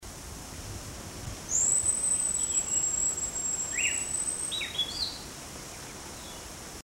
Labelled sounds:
Golden-breasted Fruiteater (Pipreola aureopectus)
- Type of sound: song
- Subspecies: aureopectus
- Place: Reserva La Forzosa (Vereda Roble arriba), Anori, Antioquia, Colombia
- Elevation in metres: 1800
- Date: 2000-06-05 07:00